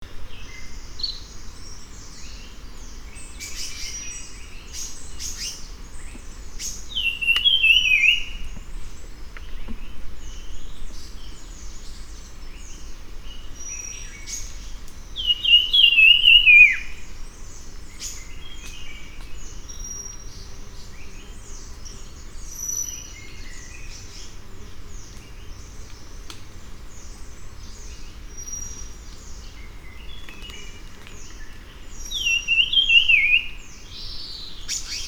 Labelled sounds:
Brown-cheeked Fulvetta (Alcippe poioicephala)
- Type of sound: call
- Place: Tambdi Surla, Bhagwan Mahaveer Wildlife Sanctuary, Goa, India
- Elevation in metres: 190
- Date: 2013-11-26 09:45